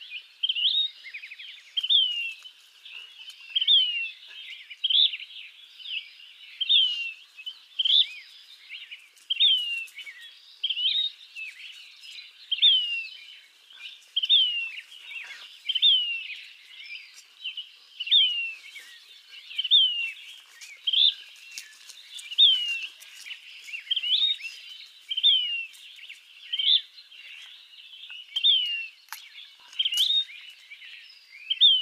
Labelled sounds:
Say's Phoebe (Sayornis saya)
- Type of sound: dawn song